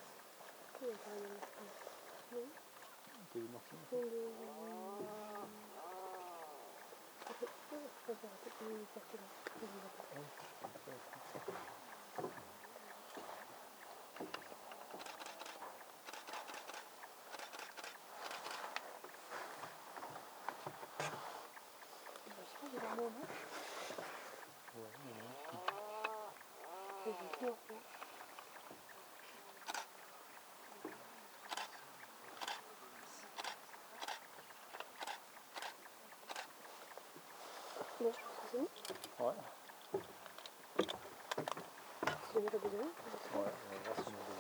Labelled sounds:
Atlantic Puffin (Fratercula arctica)